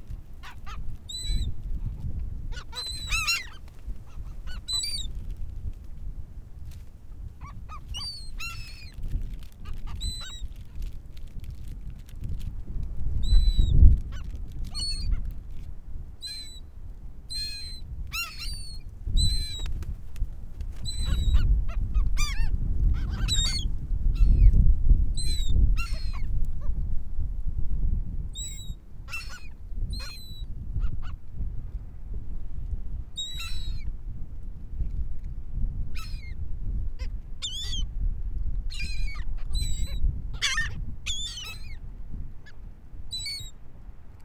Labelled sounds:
Laughing Gull (Leucophaeus atricilla)